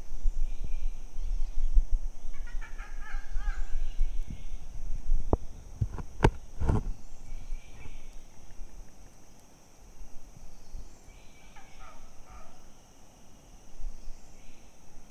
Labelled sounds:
Red-throated Caracara (Ibycter americanus)
- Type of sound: song